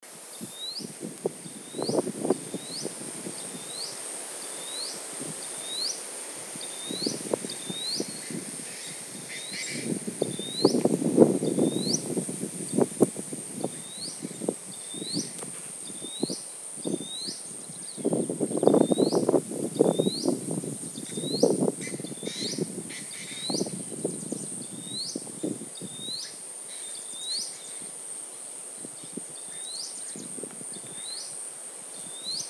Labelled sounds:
Jungle Prinia (Prinia sylvatica)
- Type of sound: song
- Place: Haji Malang, Thane, Maharashtra, India
- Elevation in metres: 160
- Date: 2019-09-22 09:30